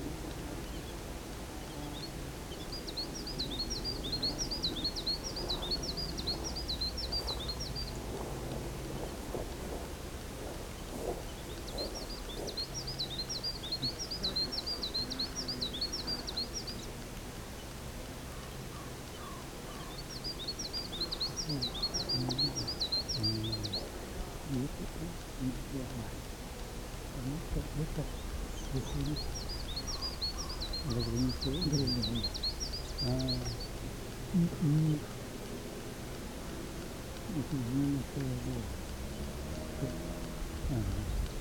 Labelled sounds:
Common Chiffchaff (Phylloscopus collybita)
- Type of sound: song